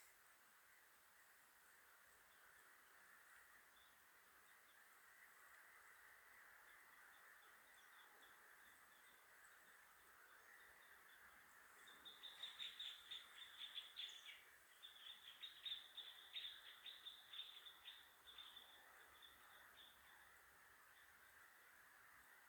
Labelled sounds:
Red Crossbill (Loxia curvirostra)
- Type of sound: flight call
- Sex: female, male
- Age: adult
- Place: Holstebro, Holstebro Municipality, Central Denmark Region, Denmark
- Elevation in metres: 50
- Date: 2021-12-19 13:44
- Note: Phone recording. Recording is amplified, and wind and background traffic noise is reduced through equalisation